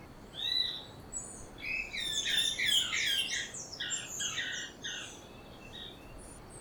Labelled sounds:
Cliff Flycatcher (Hirundinea ferruginea)
- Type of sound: call, song
- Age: adult
- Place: São Sebastião, Praia da Juréia São Paulo-SP Brasil, Brazil
- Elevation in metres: 10
- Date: 2022-09-27 6:16
- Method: in the hand